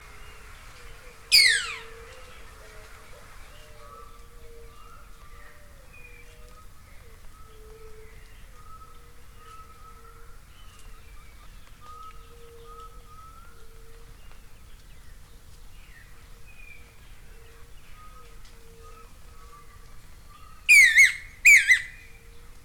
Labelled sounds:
Buff-throated Woodcreeper (Xiphorhynchus guttatus)
- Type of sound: call
- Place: Pantanal, Pixaim area, Mato Grosso, Brazil
- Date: 2005-07-30 06:15
- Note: ID certainty 95%. (Archiv. tape 378 side A track 3 seq. A)